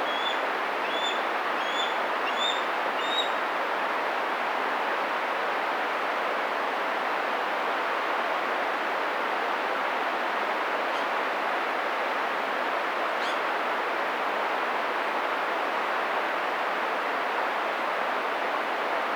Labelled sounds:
Harris's Hawk (Parabuteo unicinctus)